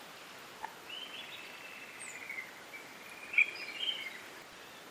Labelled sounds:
Black-capped Antwren (Herpsilochmus atricapillus)
- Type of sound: call
- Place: Itauçu, Fazenda Serrinha-Goiás, Brazil
- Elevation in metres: 850
- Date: 2022-07-07 10:31